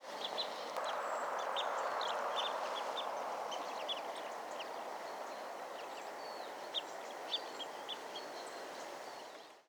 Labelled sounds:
Parrot Crossbill (Loxia pytyopsittacus)
- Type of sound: flight call
- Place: Södra lunden, Ottenby, Öland, Sweden
- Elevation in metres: 10
- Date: 2021-09-21 07:30
- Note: Flight call type N21